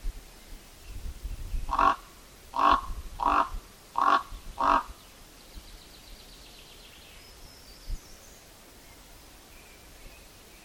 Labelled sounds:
Northern Raven (Corvus corax)
- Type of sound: call